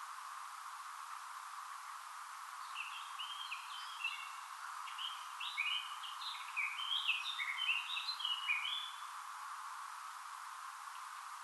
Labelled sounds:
Eurasian Blackcap (Sylvia atricapilla)
- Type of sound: song